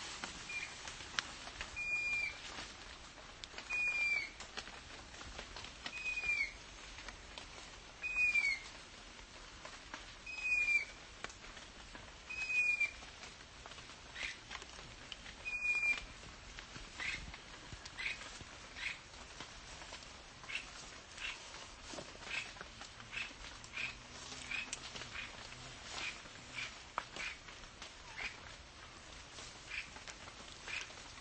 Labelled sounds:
Rufous-crowned Antpitta (Pittasoma rufopileatum)
- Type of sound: song